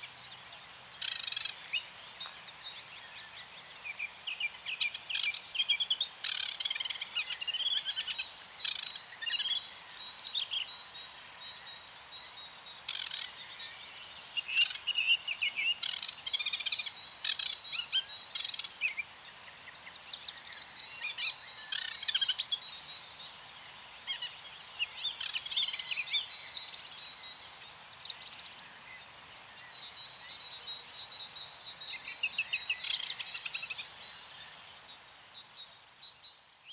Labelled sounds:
Aquatic Warbler (Acrocephalus paludicola)
- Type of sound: song